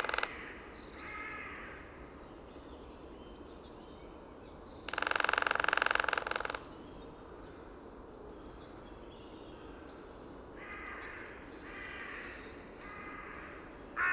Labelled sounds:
Lesser Spotted Woodpecker (Dryobates minor)